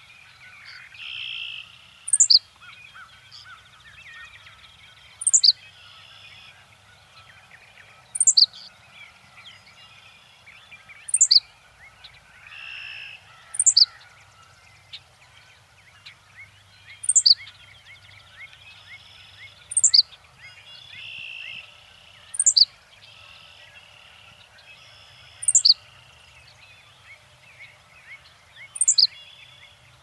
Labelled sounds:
Henslow's Sparrow (Centronyx henslowii)
- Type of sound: song